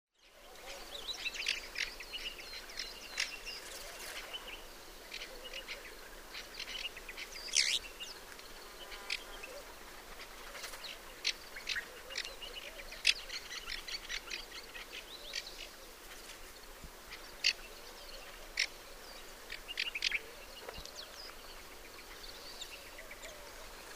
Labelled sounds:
Pale Crag Martin (Ptyonoprogne obsoleta)
- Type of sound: call, flight call
- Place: Ayn Hamran, Dhofar Governorate, Oman
- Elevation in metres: 110
- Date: 2023-01-27 07:30